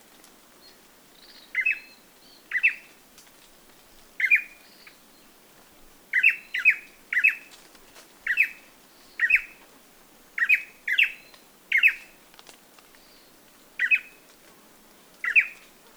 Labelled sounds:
Long-billed Wren (Cantorchilus longirostris)
- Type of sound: call